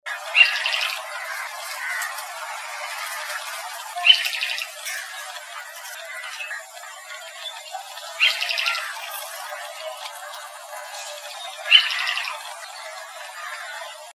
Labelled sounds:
Red-rumped Swallow (Cecropis daurica)
- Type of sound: song
- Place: Ponda, North Goa, Goa, India
- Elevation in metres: 60
- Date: 2013-06-16 01:00
- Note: Extract from Video